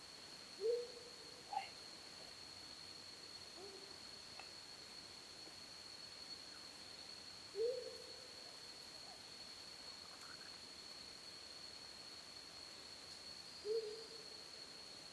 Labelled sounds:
Black-banded Owl (Strix huhula)
- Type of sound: call
- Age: adult
- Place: Reserva do Setor Sítio de Recreio Caraíbas-Goiânia, Goiás, Brazil
- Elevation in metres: 750
- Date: 2022-11-12 4:43
- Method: in the hand